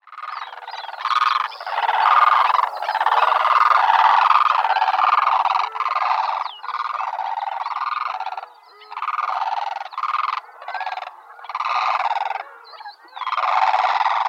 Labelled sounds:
Blue Crane (Grus paradisea)
- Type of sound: flight call
- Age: adult
- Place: Emthanjeni Local Municipality, Bo-Karoo, Northern Cape, South Africa
- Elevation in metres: 1300
- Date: 2020-10-16 16:30
- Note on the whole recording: Flock flying overhead